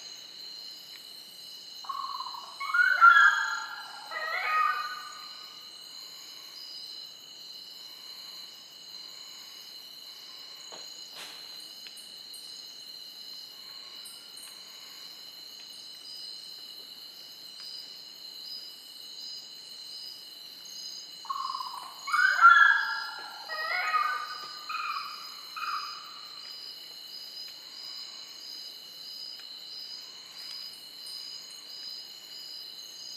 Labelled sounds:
Orange-footed Scrubfowl (Megapodius reinwardt)
- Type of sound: song